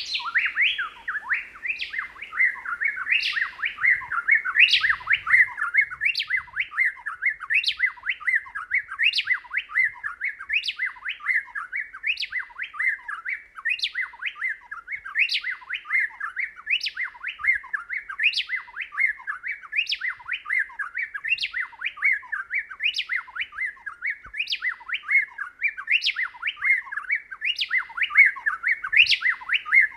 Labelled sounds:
Plain-tailed Wren (Pheugopedius euophrys)